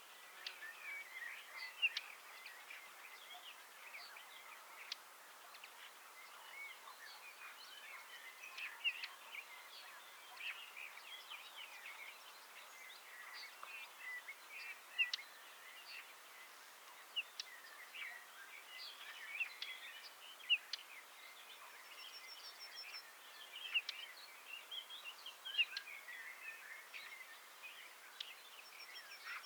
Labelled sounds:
Whinchat (Saxicola rubetra)
- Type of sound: alarm call